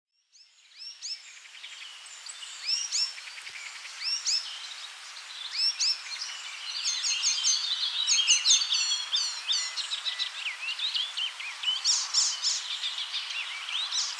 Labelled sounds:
Icterine Warbler (Hippolais icterina)
- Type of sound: imitation, song
- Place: Rosenheim (near Bad Endorf), Oberbayern, Bayern, Germany
- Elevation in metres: 480
- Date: 2021-06-04 15:30